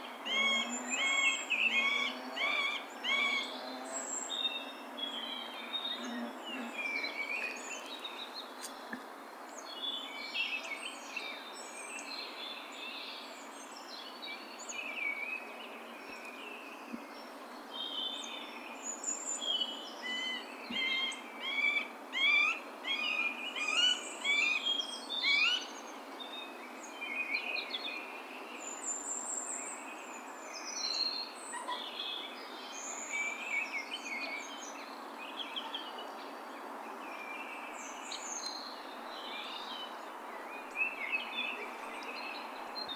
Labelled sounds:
Middle Spotted Woodpecker (Dendrocoptes medius)
- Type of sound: song
- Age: adult
- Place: Arrondissement de Saint-Girons (near Moulis), Ariège, Occitanie, France
- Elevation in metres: 550
- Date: 2021-03-16 10:00
- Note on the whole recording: Recorded with a Sennheiser ME66 connected to a ZOOM H4n